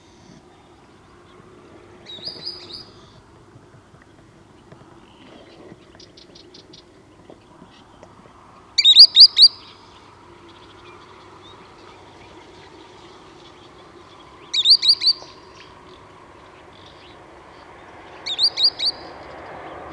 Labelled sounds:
Green Sandpiper (Tringa ochropus)
- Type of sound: call, flight call
- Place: Vauvert, Gard, Occitanie, France
- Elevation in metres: 0
- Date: 2017-07-29 08:00